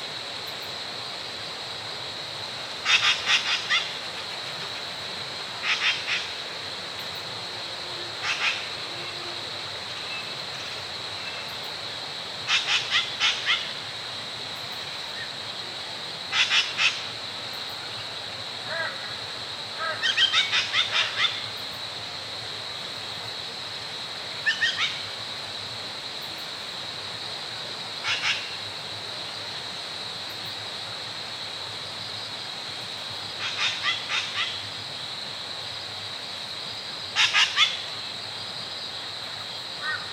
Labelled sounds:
Spangled Drongo (Dicrurus bracteatus)
- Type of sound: call